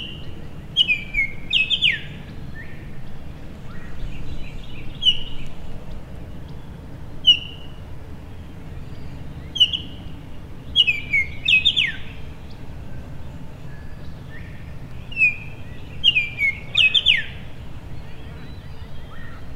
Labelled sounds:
Baltimore Oriole (Icterus galbula)
- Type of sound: song